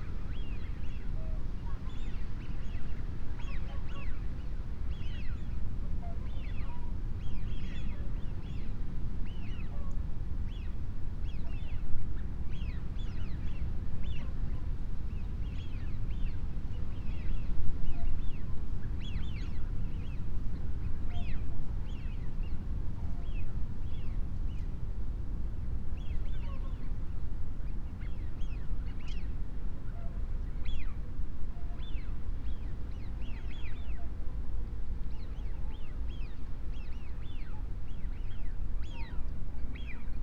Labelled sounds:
Eurasian Wigeon (Mareca penelope)